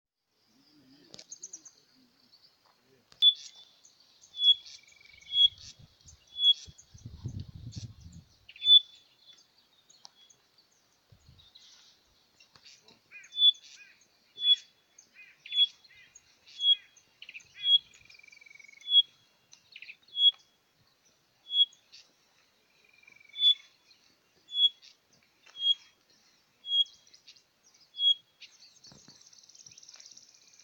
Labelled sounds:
Pygmy Batis (Batis perkeo)
- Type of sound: call
- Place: Longido Game Controlled Area, Arusha Region, Tanzania
- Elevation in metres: 1300
- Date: 2020-09-06